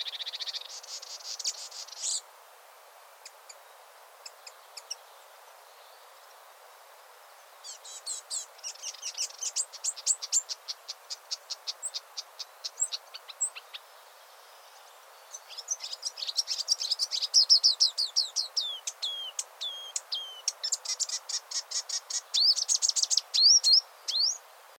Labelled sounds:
Marsh Warbler (Acrocephalus palustris)
- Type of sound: song